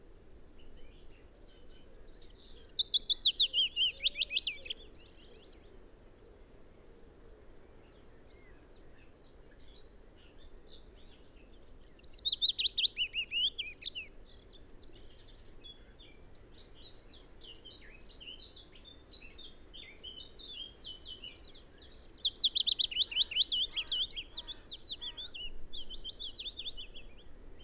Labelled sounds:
Willow Warbler (Phylloscopus trochilus)
- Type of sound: song